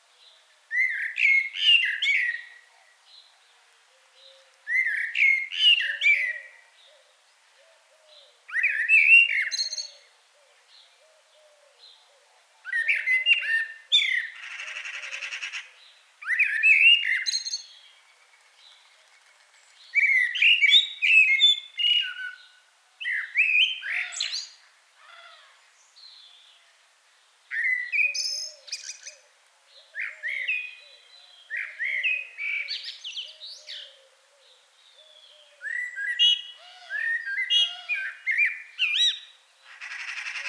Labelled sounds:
Common Blackbird (Turdus merula)
- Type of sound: song